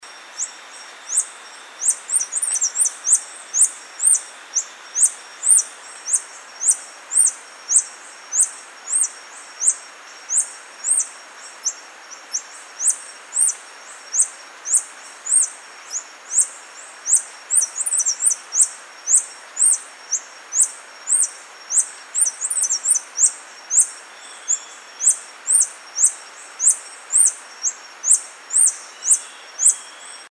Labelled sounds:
Grey-chinned Hermit (Phaethornis griseogularis)
- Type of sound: lekking
- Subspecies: griseogularis
- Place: Parque Nacional Podocarpus, sector Rio Bombuscaro, Zamora-Chinchipe, Ecuador
- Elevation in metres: 1000
- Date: 2001-09-26 08:00